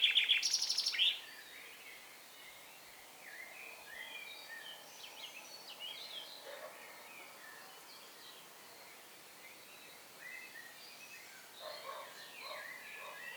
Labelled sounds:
Common Chaffinch (Fringilla coelebs)
- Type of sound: song